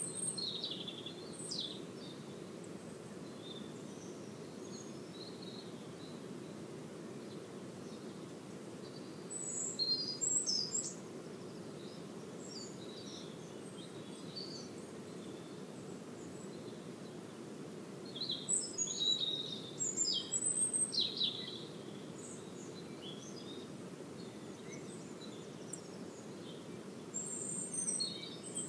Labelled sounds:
European Robin (Erithacus rubecula)